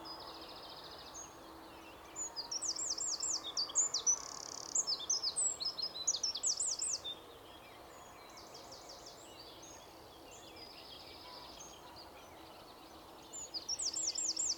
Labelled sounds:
Eurasian Wren (Troglodytes troglodytes)